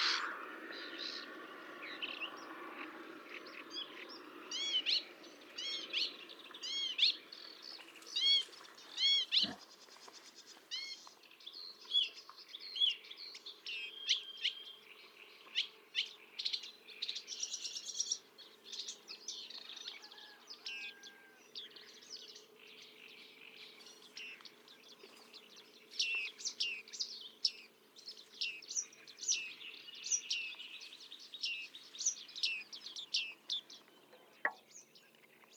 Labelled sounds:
Paddyfield Warbler (Acrocephalus agricola)
- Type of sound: song